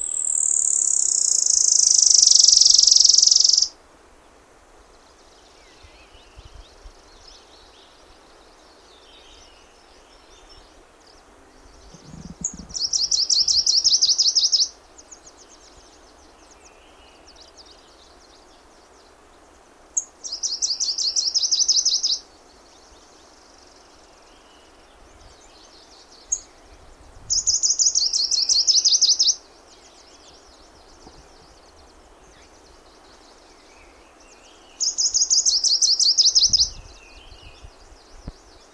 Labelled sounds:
Buff-barred Warbler (Phylloscopus pulcher)